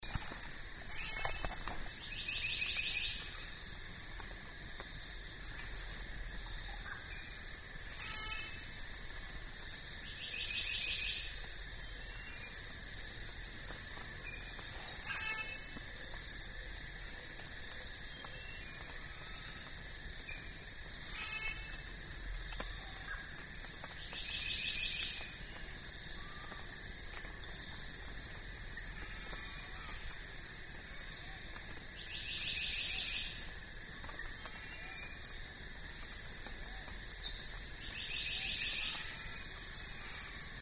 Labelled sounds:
Pale-blue Monarch (Hypothymis puella)
- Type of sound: song
- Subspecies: blasii
- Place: north-east of Kawalu, Peleng (site 2), Indonesia
- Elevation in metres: 70
- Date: 2011-06-26 08:00
- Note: Not seen. The Hypothymis monarchs on Sulawesi and adjacent islands are almost certainly a different species - already called Pale Blue Monarch by many observers. H. puella